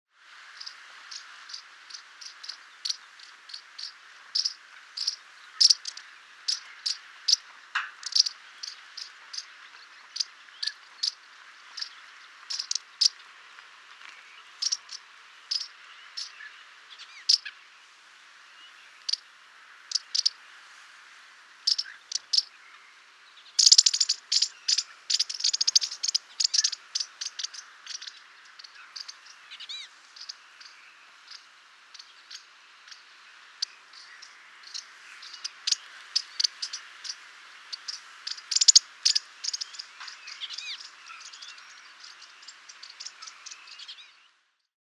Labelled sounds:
Dark-bellied Cinclodes (Cinclodes patagonicus)
- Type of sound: call
- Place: Quetalmahue, Chiloé, X Región, Chile
- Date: 2018-12-04 19:00